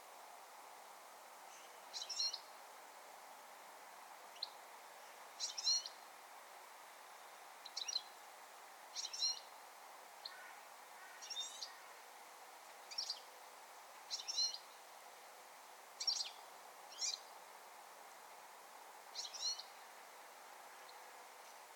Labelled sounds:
European Goldfinch (Carduelis carduelis)
- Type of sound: flight call
- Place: Coulaines, Sarthe, Pays de la Loire, France
- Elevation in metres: 50
- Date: 2020-11-13 11:30